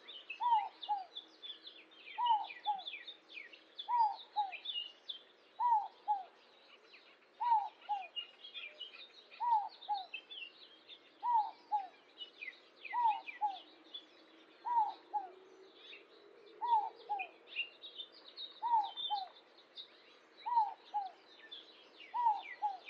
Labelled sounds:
Inca Dove (Columbina inca)
- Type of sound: song